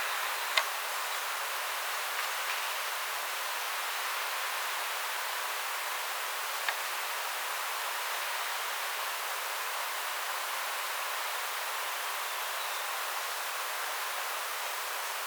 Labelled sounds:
Carrion Crow (Corvus corone)
- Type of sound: call